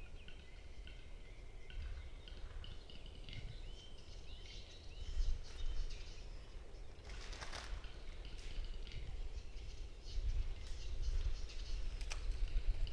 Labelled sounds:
Western Capercaillie (Tetrao urogallus)
- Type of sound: song